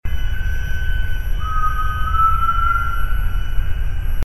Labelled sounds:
Bornean Peacock-Pheasant (Polyplectron schleiermacheri)
- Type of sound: song
- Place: Sungai Wain Protection Forest, East Kalimantan, Borneo, Indonesia
- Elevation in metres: 50
- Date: 2005-04-26